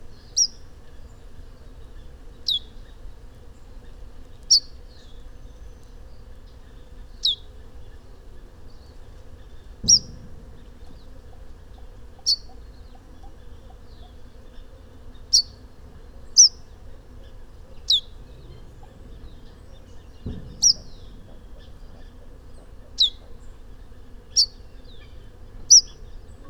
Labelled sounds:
Vermilion Flycatcher (Pyrocephalus obscurus)
- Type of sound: call
- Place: Ciénegas del Lerma, México, Mexico
- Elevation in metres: 2600
- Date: 2017-08-13 10:00
- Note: wildtronics mono amplified tascam DR05 female or young